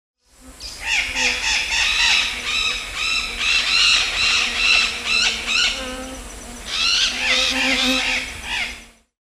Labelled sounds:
Blue-winged Macaw (Primolius maracana)
- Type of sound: song
- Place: Gentiio do Ouro, Bahia., Brazil
- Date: 2010-12-10 15:28